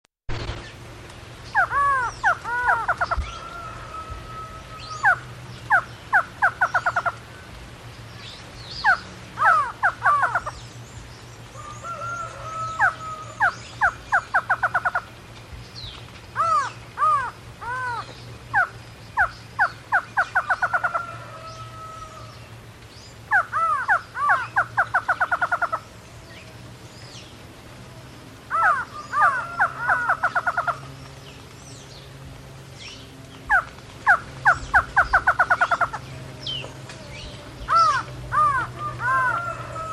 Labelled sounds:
Castelnau's Antshrike (Thamnophilus cryptoleucus)
- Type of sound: song
- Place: Padre Island, near Cumaceba Lodge, Peru
- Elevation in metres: 100
- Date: 2006-01-19
- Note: pair. Gynerium cane and scattered Cecropia in agricultural area